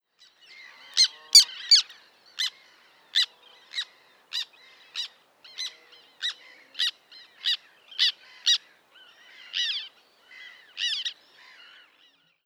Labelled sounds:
Black Tern (Chlidonias niger)
- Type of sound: call, flight call
- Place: Aardlapalu, Kastre Rural Municipality, Tartu maakond, Estonia
- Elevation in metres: 30
- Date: 2021-07-11 06:00
- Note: Krek calls. HPF